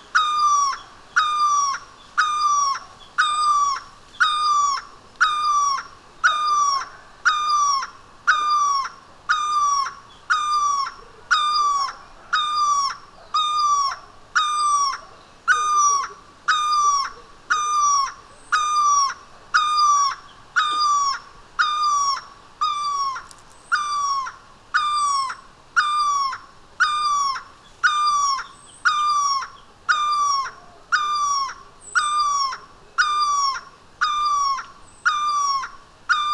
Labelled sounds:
Great Barbet (Psilopogon virens)
- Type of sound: song